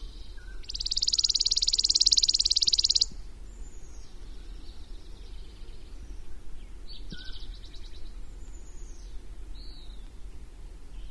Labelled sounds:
Chipping Sparrow (Spizella passerina)
- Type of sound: song